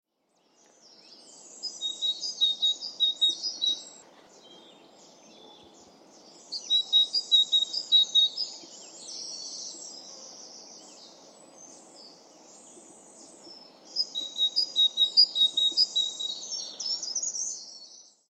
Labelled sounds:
Great Tit (Parus major)
- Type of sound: song
- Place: As Raposeiras, San Cristobo de Lema, Carballo, Galicia, Spain
- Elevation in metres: 20
- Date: 2022-05-16 09:30